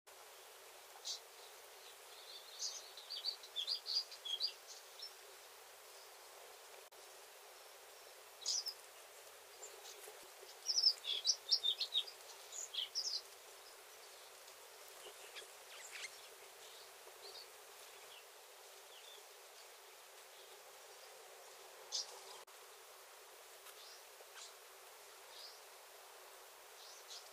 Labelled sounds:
Bluethroat (Luscinia svecica)
- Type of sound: subsong
- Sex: male
- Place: brazo del este, sevilla, andalucía, Spain
- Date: 2015-11-13
- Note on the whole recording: Subcanto de varios machos en otoño. La grabación fue realizada en un canal cubierto de tarays. había mucho viento y el sonido de las ramas molesta pero en general no llega a ser problemático. Este ecosistema consiste en una extensa región de cultivos de arroz con sus correspondientes canales de irrigación cubiertos de vegetación. Antaño mayormente las plantas que rodeaban dichas acequias eran eneas y carrizos, pero la desecación demasiado repetida del lugar junto con el sobrepastoreo están propiciando la aparición de tarays. Además quedan algunos restos de zonas peladas y algunos restos de manto de almajos